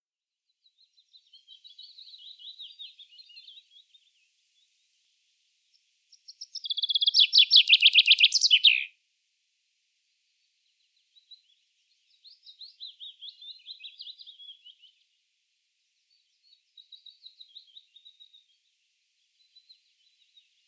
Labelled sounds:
Common Chaffinch (Fringilla coelebs)
- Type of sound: song
- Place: Amtsvenn, Gronau (Westfalen), Germany
- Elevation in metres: 40
- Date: 2017-05-14 16:50